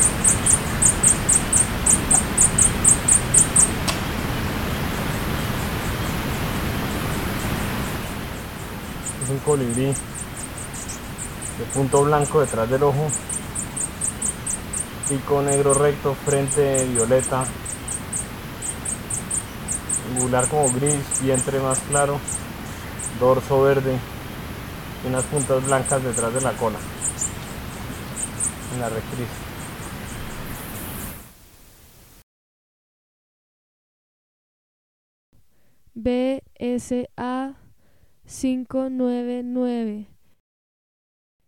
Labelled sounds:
Violet-headed Hummingbird (Klais guimeti)